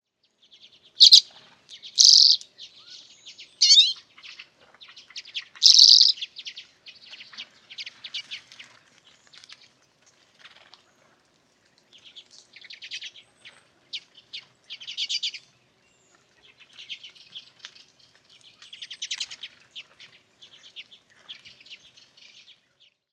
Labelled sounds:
Common Redpoll (Acanthis flammea)
- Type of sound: call
- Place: Bullmark, Umeå Municipality, Västerbotten County, Sweden
- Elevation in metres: 70
- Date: 2023-09-30 08:00